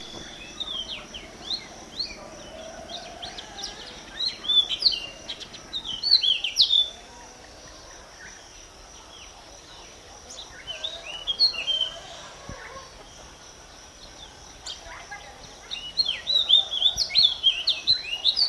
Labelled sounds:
Ashy-bellied White-eye (Zosterops citrinella)
- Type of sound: song
- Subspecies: albiventris
- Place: Northeast Kisar Island, Terselatan, Maluku Barat Daya, Maluku, Indonesia
- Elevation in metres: 30
- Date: 2010-10-12 08:00
- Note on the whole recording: Village sounds, chickens